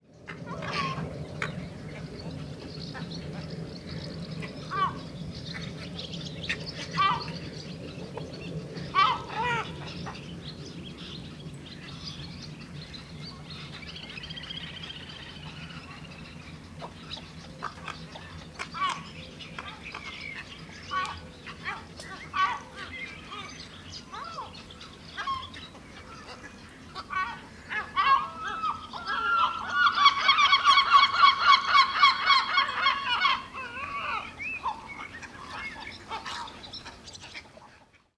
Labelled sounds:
Yellow-legged Gull (Larus michahellis)
- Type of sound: call
- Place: Quelfes, Olhão, Faro, Portugal
- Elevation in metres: 0
- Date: 2022-03-25 17:25